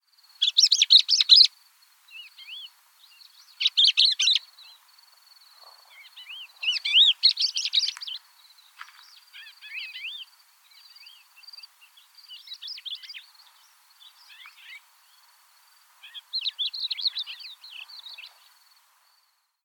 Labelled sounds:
Thekla's Lark (Galerida theklae)
- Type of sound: call, song
- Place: Bir Anzerane road, Morocco
- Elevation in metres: 50
- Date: 2019-02-25 10:00
- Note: Recording equipment: Olympus LS-12 + Sennheiser ME66